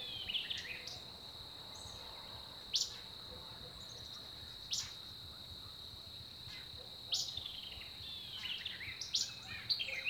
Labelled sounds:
White-eyed Vireo (Vireo griseus)
- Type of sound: call